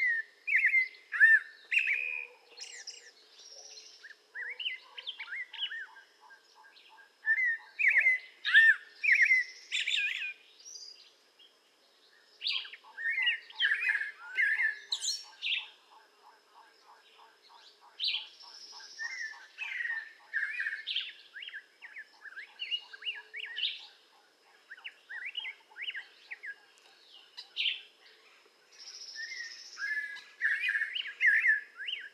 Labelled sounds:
Rufous-backed Thrush (Turdus rufopalliatus)
- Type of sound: song